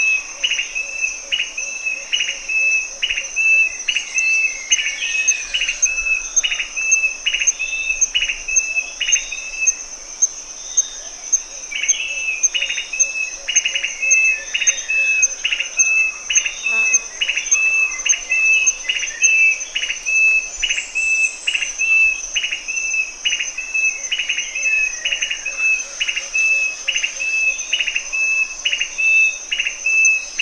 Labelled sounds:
Trilling Tailorbird (Orthotomus chloronotus)
- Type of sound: song